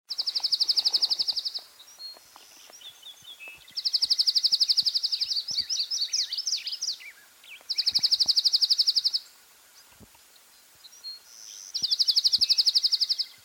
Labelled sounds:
Dark-eyed Junco (Junco hyemalis)
- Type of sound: song
- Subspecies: mutabilis
- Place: Clark Mountain, San Bernardino, California, United States
- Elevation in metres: 2000
- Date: 1995-05-27
- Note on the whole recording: small population at the edge of the breeding range; Eric Eggenkamp has pointed out in the forum that some lists use mutabilis as the subspecies here, including the IOC list used by XC, and while the one I was using ('57 AOU) does not, I have made the change; I don't know enough to have an opinion beyond wanting to highlight that this particular bird was a "Gray-headed" type, not an "Oregon"; my field notes for the day state that there were "about four pairs of sharp-looking (no obvious hybrid blood) birds;" one male did a "flight song" (not necessarily recorded)